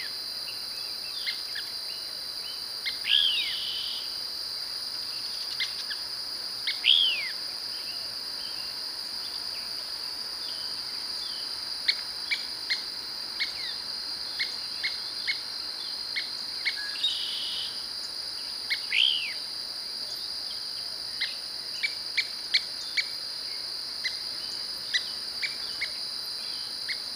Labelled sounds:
Couch's Kingbird (Tyrannus couchii)
- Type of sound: song